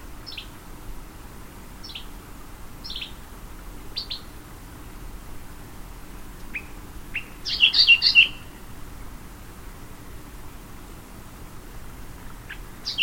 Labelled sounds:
Marsh Warbler (Acrocephalus palustris)
- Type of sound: song